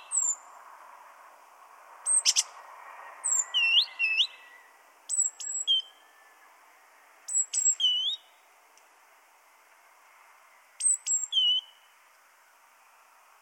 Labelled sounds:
Great Tit (Parus major)